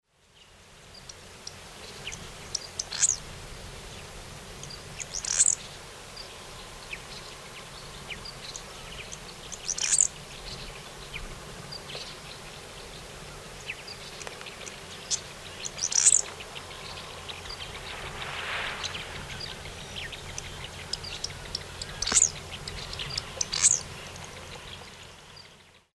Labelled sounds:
Short-tailed Field Tyrant (Muscigralla brevicauda)
- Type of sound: song
- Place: Guayas: near Playas, Ecuador
- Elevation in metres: 6
- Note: Moore et al. 2013: Bird Sounds of Ecuador DVD Perched and during display flight. Edited